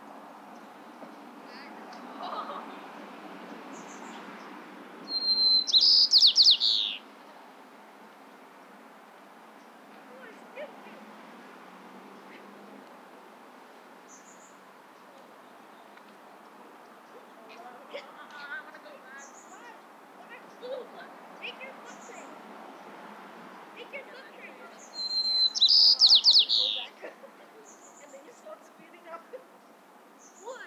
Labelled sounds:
White-crowned Sparrow (Zonotrichia leucophrys)
- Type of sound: song